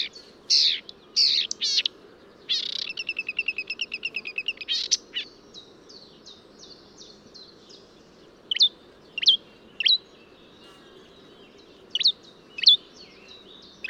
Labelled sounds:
Marsh Warbler (Acrocephalus palustris)
- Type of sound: song